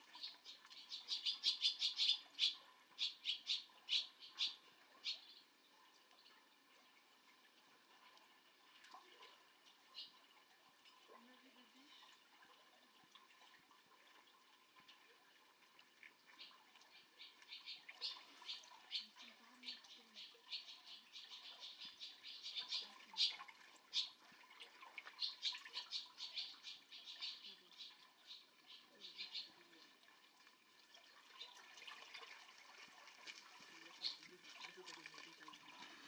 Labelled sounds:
Barn Swallow (Hirundo rustica)
- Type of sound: call, song
- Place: Estonia (Kloostri bridge), Estonia
- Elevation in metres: 0
- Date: 2020-07-08 22:00